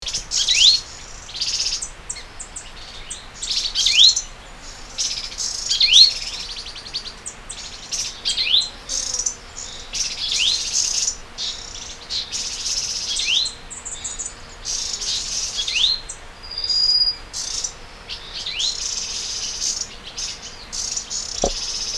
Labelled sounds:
Huet's Fulvetta (Alcippe hueti)
- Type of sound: call
- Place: Emei Feng, Fujian, China
- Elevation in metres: 950
- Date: 2014-06-15 08:30